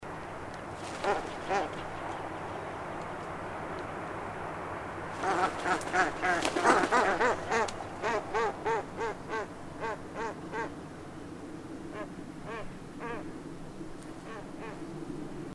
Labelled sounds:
American White Ibis (Eudocimus albus)
- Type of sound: call
- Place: Bailey Tract, Sanibel Island, Lee, Florida, United States
- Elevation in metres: 0
- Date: 2016-02-20 07:30